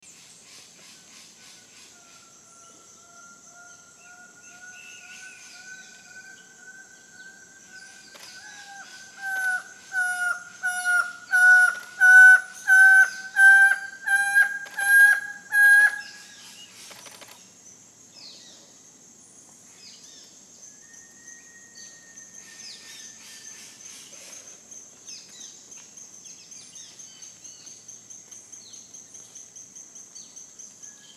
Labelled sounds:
Slaty-backed Forest Falcon (Micrastur mirandollei)
- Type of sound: song
- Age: adult
- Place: Corregimiento de Cristóbal (near Gamboa), Colón, Provincia de Colón, Panama
- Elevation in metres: 40
- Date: 2021-11-25 07:26